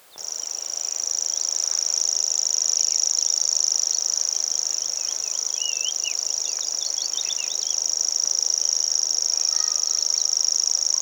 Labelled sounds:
Common Grasshopper Warbler (Locustella naevia)
- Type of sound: song
- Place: Schiermonnikoog, Schiermonnikoog, Friesland, Netherlands
- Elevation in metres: 0
- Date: 1982-05-12 20:00